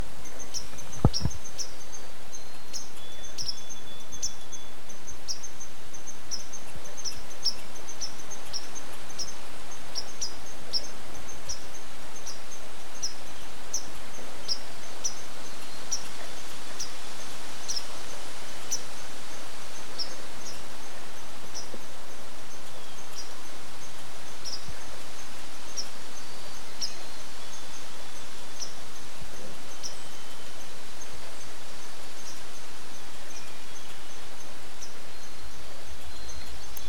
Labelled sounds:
White-throated Sparrow (Zonotrichia albicollis)
- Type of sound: alarm call
- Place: Elm Road, West end, Canada
- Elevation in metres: 20
- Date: 2020-06-21 06:18